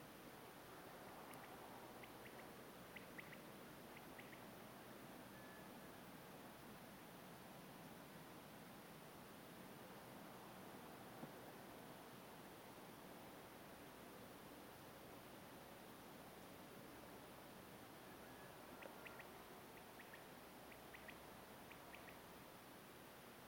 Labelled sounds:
Common Quail (Coturnix coturnix)
- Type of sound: nocturnal flight call
- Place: Écretteville-lès-Baons, Seine-Maritime, Normandie, France
- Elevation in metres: 130
- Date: 2020-05-09 04:00